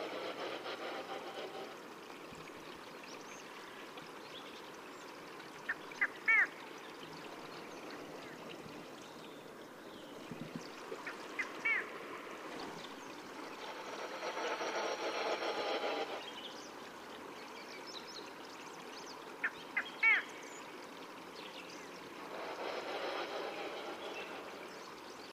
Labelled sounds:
Solitary Snipe (Gallinago solitaria)
- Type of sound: aerial display